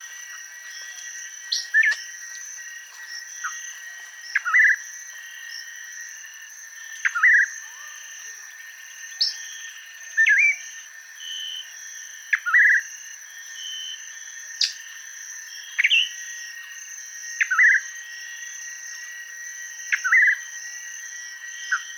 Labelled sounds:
Blue Mockingbird (Melanotis caerulescens)
- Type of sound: call
- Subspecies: caerulescens
- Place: SAn Agustin Etla, Lombriabono, Mexico
- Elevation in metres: 1700
- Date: 2023-05-28 19:13